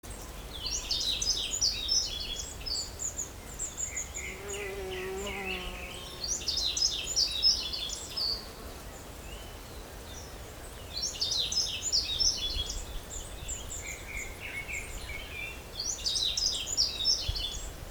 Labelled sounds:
Yellow-throated Bunting (Emberiza elegans)
- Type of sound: call, flight call
- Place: Khasanskiy rayon, Primorskiy kray, Russian Federation
- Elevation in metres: 130
- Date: 2016-05-18 10:00